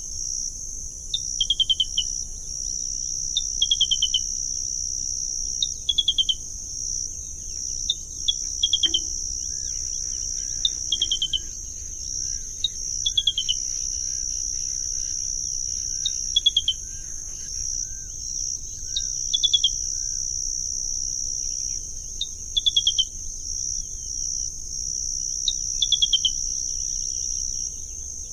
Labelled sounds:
Grey-breasted Crake (Laterallus exilis)